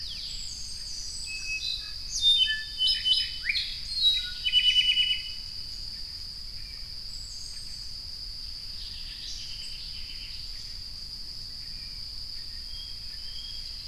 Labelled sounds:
Slate-colored Solitaire (Myadestes unicolor)
- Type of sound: song
- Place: Raudales road, Chiapas, Mexico
- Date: 2003-04-13 17:30
- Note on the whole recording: ID certainty 100%. (Archiv. tape 166 side B track 23 seq. A)